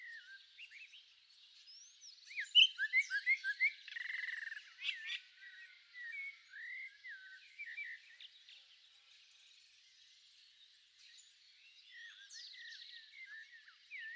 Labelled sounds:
Blue Mockingbird (Melanotis caerulescens)
- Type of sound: imitation, song
- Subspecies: caerulescens
- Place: Oaxaca, San Augustin Etla, terreno de Golf, Mexico
- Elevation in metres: 1700
- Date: 2021-05-27 07:00